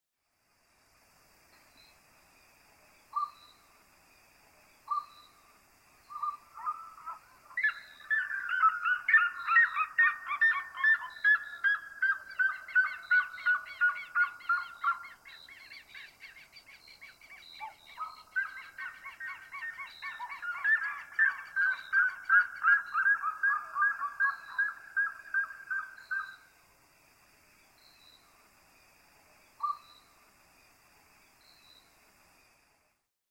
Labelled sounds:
Red-legged Seriema (Cariama cristata)
- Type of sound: song
- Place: Acambuco, Tartagal, Salta, Argentina
- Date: 2005-03-27